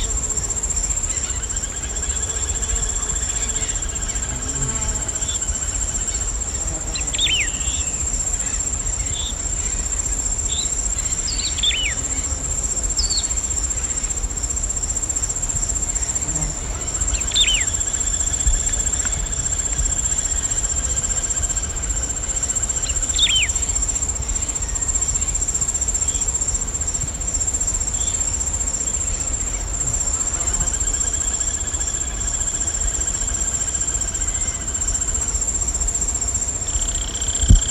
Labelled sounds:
Wedge-tailed Grass Finch (Emberizoides herbicola)
- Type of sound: song